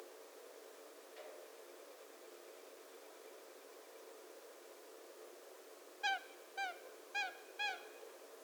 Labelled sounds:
Eurasian Coot (Fulica atra)
- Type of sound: nocturnal flight call
- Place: Osona (near Prats de Lluçanès), Barcelona, Catalunya, Spain
- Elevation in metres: 700
- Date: 2021-03-02 22:22